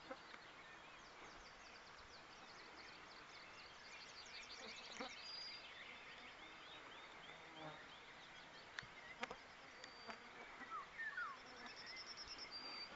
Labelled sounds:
Yellowhammer (Emberiza citrinella)
- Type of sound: song